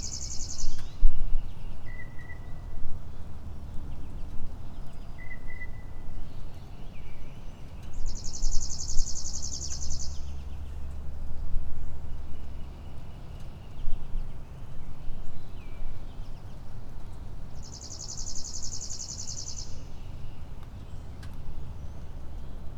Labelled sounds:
Chipping Sparrow (Spizella passerina)
- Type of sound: song